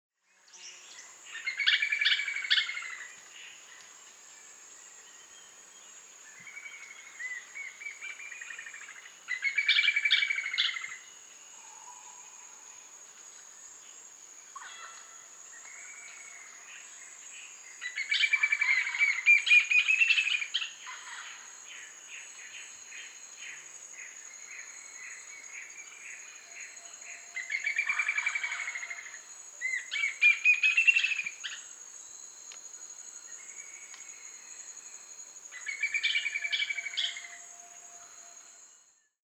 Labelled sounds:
Dusky Antbird (Cercomacroides tyrannina)
- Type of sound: duet
- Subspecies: saturatior
- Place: Mozeskreek area, W Suriname, Suriname
- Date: 2014-03-14